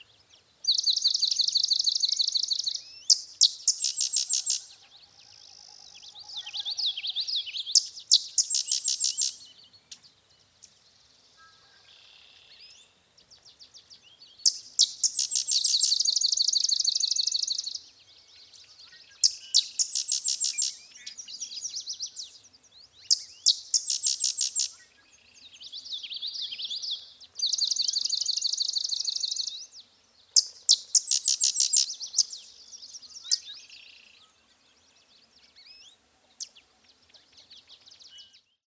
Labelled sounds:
Sedge Wren (Cistothorus stellaris)
- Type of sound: song